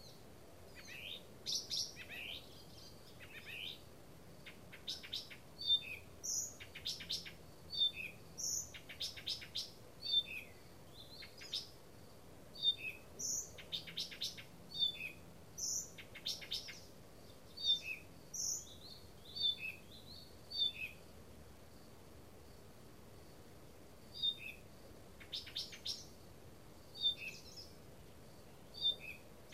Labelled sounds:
Blyth's Reed Warbler (Acrocephalus dumetorum)
- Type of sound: song